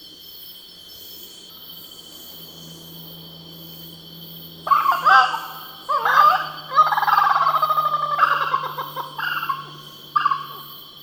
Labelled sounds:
Orange-footed Scrubfowl (Megapodius reinwardt)
- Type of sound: call